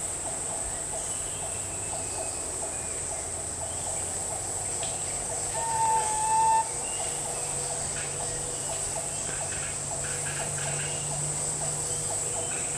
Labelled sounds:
Green Broadbill (Calyptomena viridis)
- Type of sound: call